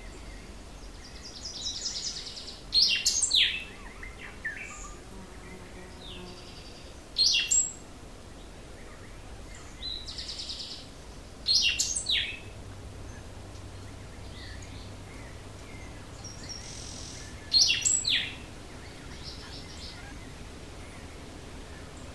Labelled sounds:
Orange-billed Nightingale-Thrush (Catharus aurantiirostris)
- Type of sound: song